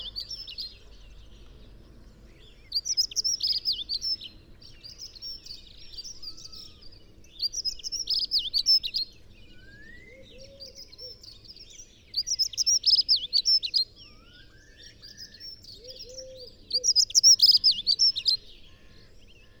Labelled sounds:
Dunnock (Prunella modularis)
- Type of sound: song
- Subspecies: occidentalis
- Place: Ryedale District (near Helperthorpe), North Yorkshire, England, United Kingdom
- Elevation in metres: 80
- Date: 2019-02-21 06:51